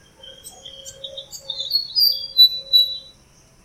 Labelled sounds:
White-throated Fantail (Rhipidura albicollis)
- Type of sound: song
- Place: Dankuni, Hooghly, West Bengal, India
- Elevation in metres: 10
- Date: 2020-07-07 08:30